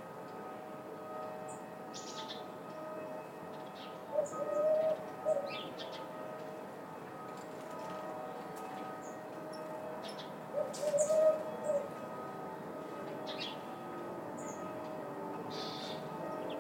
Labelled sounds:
Eurasian Collared Dove (Streptopelia decaocto)
- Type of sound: song